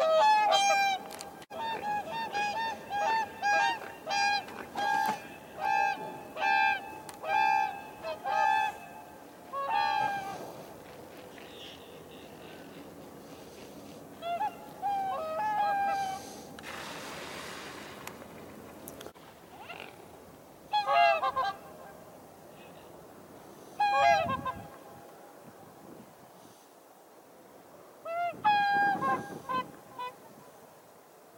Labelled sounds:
Whooper Swan (Cygnus cygnus)